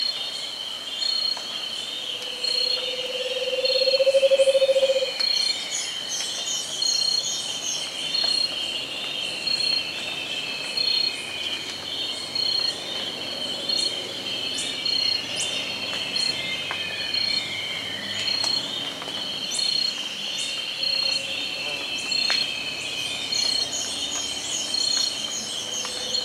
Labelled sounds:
Scaled Antpitta (Grallaria guatimalensis)
- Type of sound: song
- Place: Obra la Toma, Tachira, Venezuela
- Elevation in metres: 1100
- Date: 2000-08-03 06:30
- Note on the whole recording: ID certainty 100%. (Archiv. tape 115 side A track 34 seq. A)